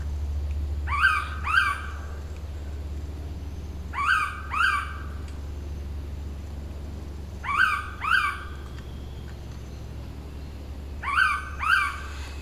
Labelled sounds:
Mangrove Pitta (Pitta megarhyncha)
- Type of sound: song
- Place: Ban Bang Pat Mangroves, Sri Phang Nga Province, Thailand
- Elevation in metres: 10
- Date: 2021-03-24 10:00